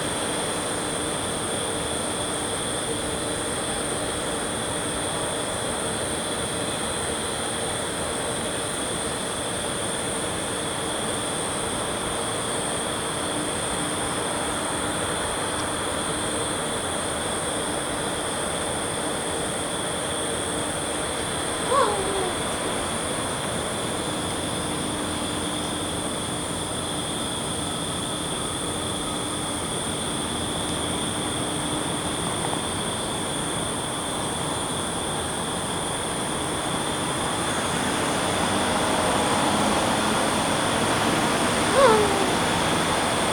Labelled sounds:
Spotted Wood Owl (Strix seloputo)
- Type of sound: call